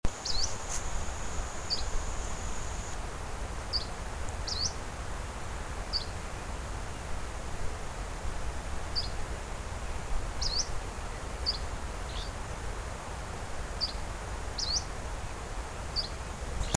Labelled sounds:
Hammond's Flycatcher (Empidonax hammondii)
- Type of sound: song
- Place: Spring Creek, Elko County, Nevada, United States
- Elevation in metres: 2300
- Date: 2021-06-14 08:30